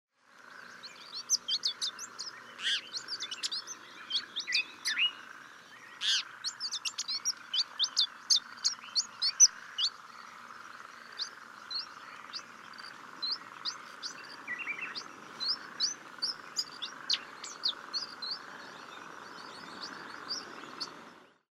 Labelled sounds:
Pin-tailed Whydah (Vidua macroura)
- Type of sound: song
- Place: dam west of Chisamba, Central province, Zambia
- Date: 2017-12-04 07:30